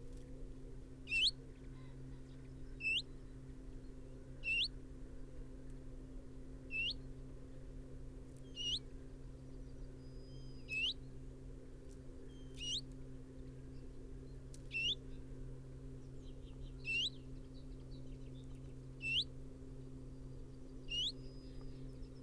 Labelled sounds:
Willow Warbler (Phylloscopus trochilus)
- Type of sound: call